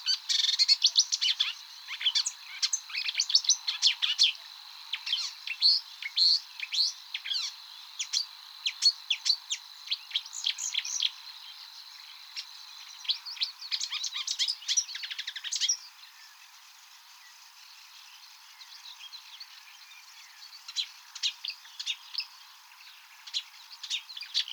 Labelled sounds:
Marsh Warbler (Acrocephalus palustris)
- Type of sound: song